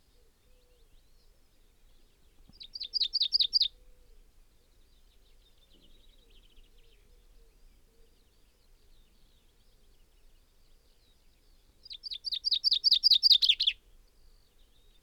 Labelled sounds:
Common Chaffinch (Fringilla coelebs)
- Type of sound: song
- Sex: male
- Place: Ryedale District (near Helperthorpe), North Yorkshire, England, United Kingdom
- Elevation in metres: 80
- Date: 2014-06-23 04:55